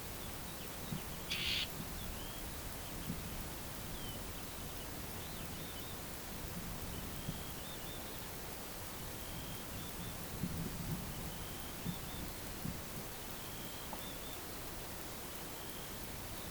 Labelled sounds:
Common Whitethroat (Curruca communis)
- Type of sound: alarm call